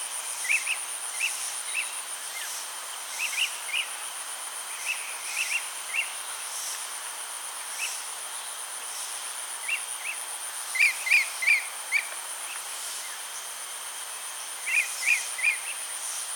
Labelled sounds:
Blue-throated Bee-eater (Merops viridis)
- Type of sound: flight call